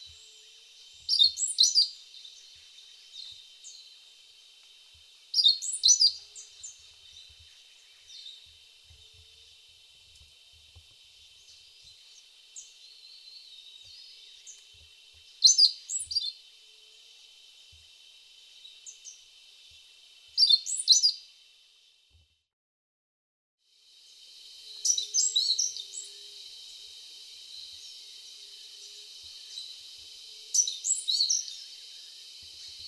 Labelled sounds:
Orange-billed Nightingale-Thrush (Catharus aurantiirostris)
- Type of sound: call